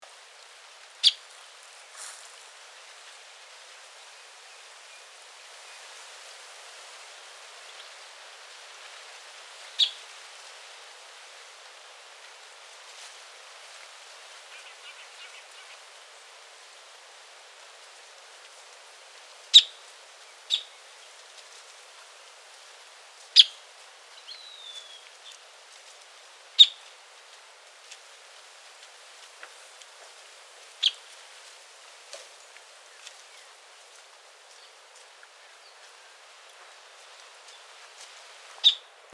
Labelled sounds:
Pacific Hornero (Furnarius cinnamomeus)
- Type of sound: call
- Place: Ecuador Jorupe reserve, east of Macará, Loja, Ecuador
- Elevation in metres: 600
- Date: 2007-12-17 12:00